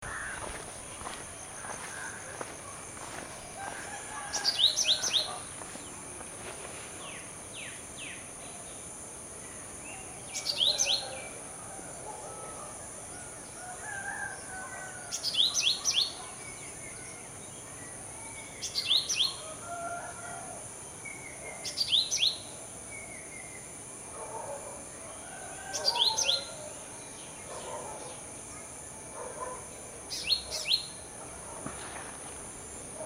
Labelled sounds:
Loten's Sunbird (Cinnyris lotenius)
- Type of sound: call
- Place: manipal, India
- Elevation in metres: 90
- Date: 2018-07-29 09:00